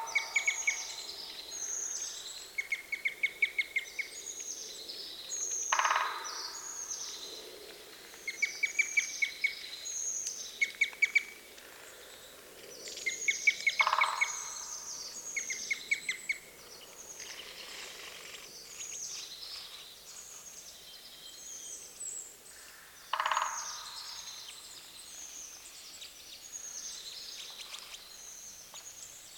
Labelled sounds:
Red Crossbill (Loxia curvirostra)
- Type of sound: call